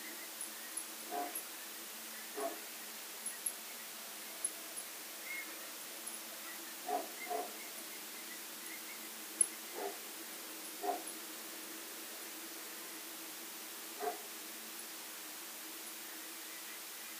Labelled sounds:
Eurasian Whimbrel (Numenius phaeopus)
- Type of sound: nocturnal flight call